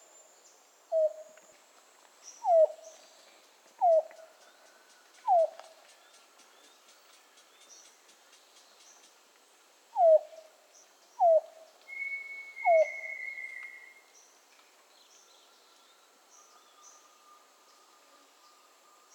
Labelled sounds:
Amazonian Antpitta (Hylopezus berlepschi)
- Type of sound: song